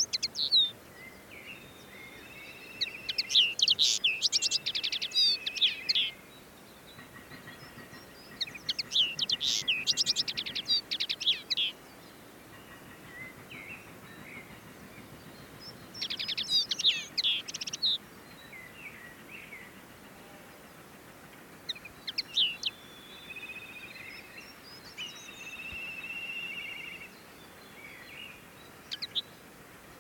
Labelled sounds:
Common Linnet (Linaria cannabina)
- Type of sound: song